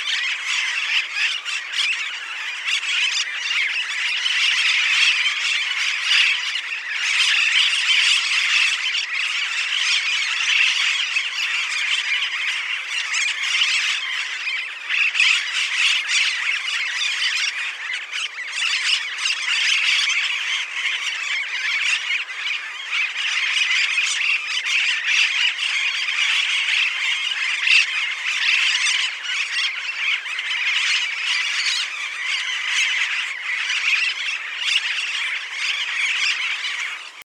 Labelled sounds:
Austral Parakeet (Enicognathus ferrugineus)
- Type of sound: call